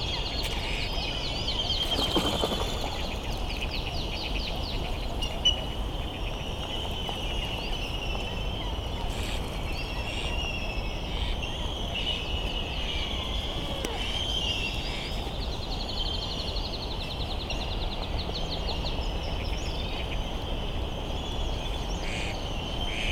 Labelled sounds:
Laysan Duck (Anas laysanensis)
- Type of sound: call